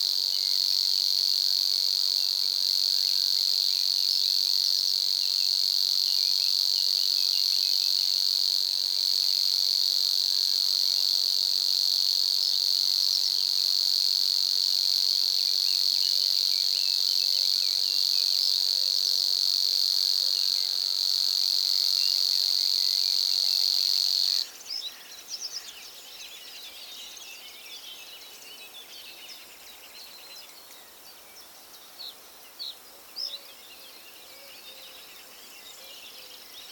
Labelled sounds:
Savi's Warbler (Locustella luscinioides)